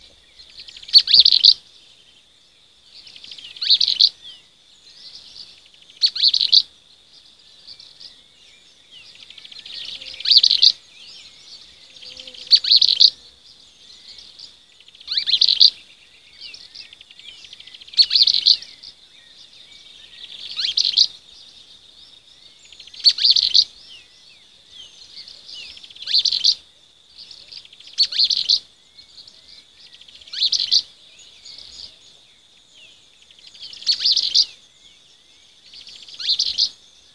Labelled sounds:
Mouse-colored Tyrannulet (Phaeomyias murina)
- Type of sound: song
- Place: Poções, Bahia, Brazil
- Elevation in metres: 1000
- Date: 2016-10-26 05:00